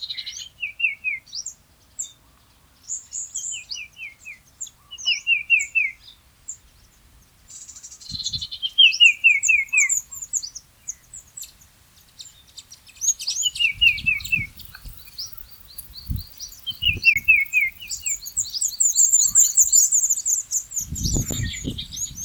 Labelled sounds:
Common Iora (Aegithina tiphia)
- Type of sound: song